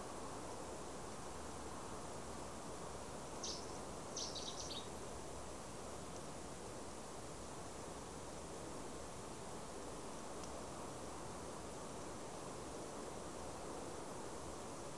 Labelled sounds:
Cetti's Warbler (Cettia cetti)
- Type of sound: song